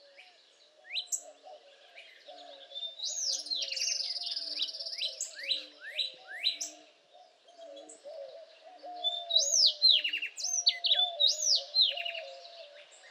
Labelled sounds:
Happy Wren (Pheugopedius felix)
- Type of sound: song